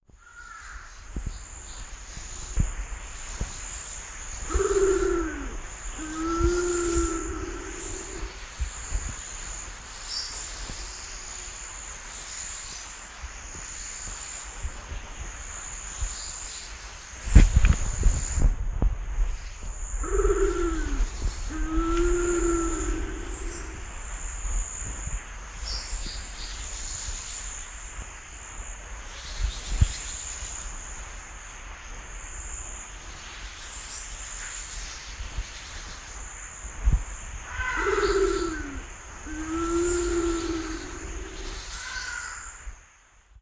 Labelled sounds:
Japanese Wood Pigeon (Columba janthina)
- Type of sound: song
- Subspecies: janthina
- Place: Kinsakubaru, Amami-Oshima, Kagoshima Prefecture, Japan
- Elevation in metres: 320
- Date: 2014-08-30 08:00